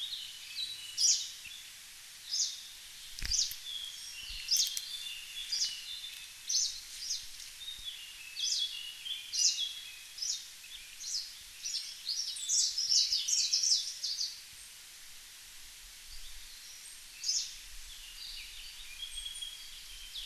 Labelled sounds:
Greenish Warbler (Phylloscopus trochiloides)